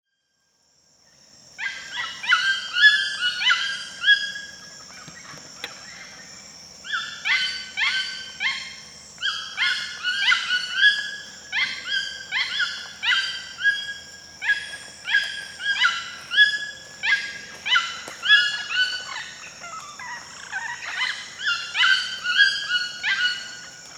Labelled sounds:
White-throated Toucan (Ramphastos tucanus)
- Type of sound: canto
- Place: Comunidade Menino Jesus, Acara-PA, Pará, Brazil
- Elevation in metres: 30
- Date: 2017-05-19 06:20
- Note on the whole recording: habitat:Amazônia - Centro Belém; recorder:Sony PCM-M10; microphone:Não; volume setting:5.; weather:Ensolarado